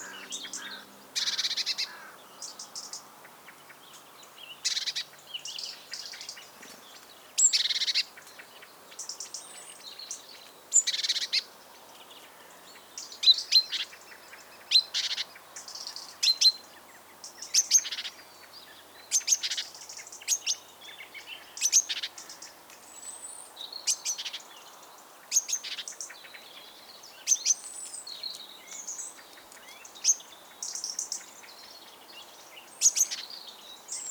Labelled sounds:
Great Tit (Parus major)
- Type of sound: alarm call